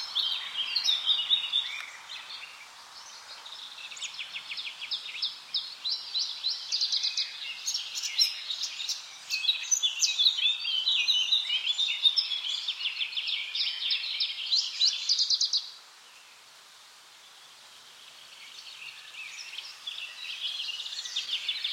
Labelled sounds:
Iberian Chiffchaff (Phylloscopus ibericus)
- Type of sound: song